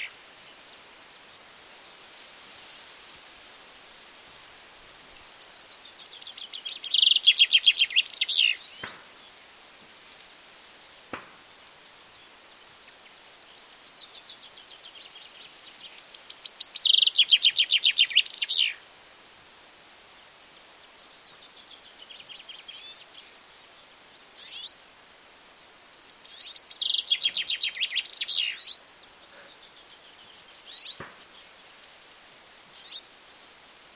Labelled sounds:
European Serin (Serinus serinus)
- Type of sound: call